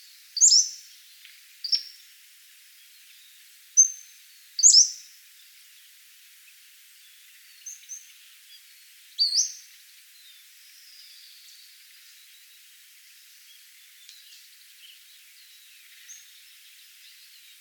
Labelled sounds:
Pacific-slope Flycatcher (Empidonax difficilis)
- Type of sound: song
- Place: San Dimas Canyon, San Gabriel Mountains, Los Angeles County, California, United States
- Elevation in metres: 440
- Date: 2021-05-08 09:41